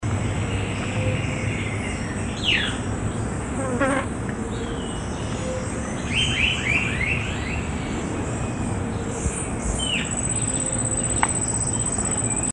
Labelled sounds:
White-bearded Manakin (Manacus manacus)
- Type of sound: call
- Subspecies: leucochlamys
- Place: Los Ríos: 'Río Palenque Science Center', Ecuador
- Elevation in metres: 300
- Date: 1998-01-07 08:00